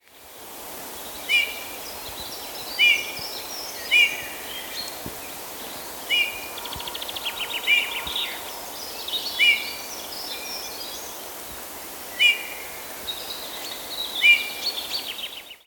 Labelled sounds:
Eurasian Bullfinch (Pyrrhula pyrrhula)
- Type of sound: call
- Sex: female
- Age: adult
- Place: Ylöjärvi, Tampere, Pirkanmaa, Finland
- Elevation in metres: 120
- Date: 2021-05-02 10:00